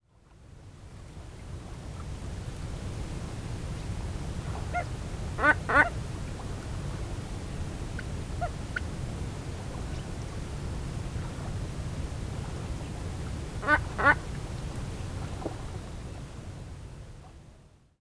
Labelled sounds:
Peruvian Booby (Sula variegata)
- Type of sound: flight call
- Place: El bajio, Navidad, Chile
- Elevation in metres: 10
- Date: 2022-05-23 09:30
- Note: ZOOM0002 - Piquero humboldt 2.WAV